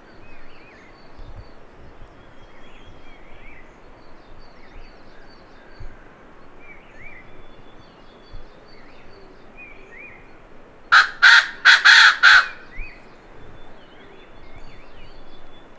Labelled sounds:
Koklass Pheasant (Pucrasia macrolopha)
- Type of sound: song